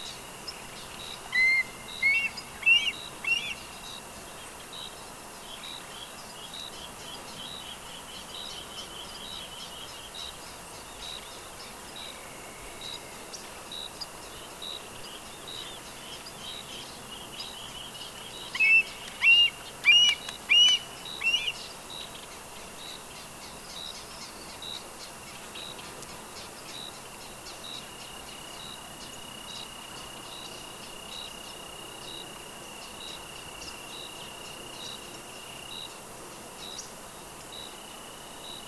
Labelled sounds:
Red-tailed Hawk (Buteo jamaicensis)
- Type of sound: call